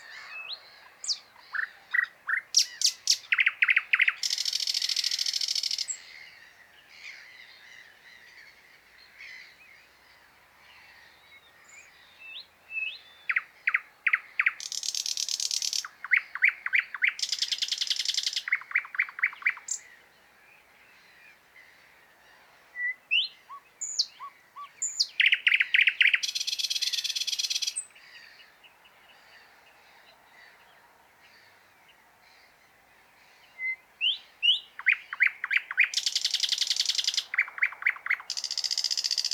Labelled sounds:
Thrush Nightingale (Luscinia luscinia)
- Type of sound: song